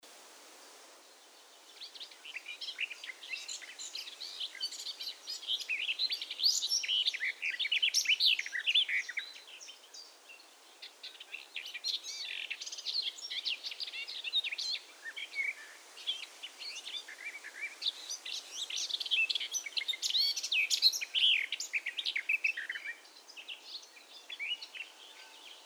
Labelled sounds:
Garden Warbler (Sylvia borin)
- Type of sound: song
- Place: Bruinehaar, Twenterand, Overijssel, Netherlands
- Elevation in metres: 10
- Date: 2013-05-27 11:50
- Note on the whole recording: Loudly singing in a tree above me. Despite hard blowing wind